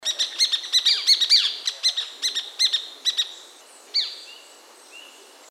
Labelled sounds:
Grey-rumped Treeswift (Hemiprocne longipennis)
- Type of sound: call
- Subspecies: wallacii
- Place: Sulawesi, Lore Lindu, Danau Tambing, Indonesia
- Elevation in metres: 1700
- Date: 2014-08-12 10:06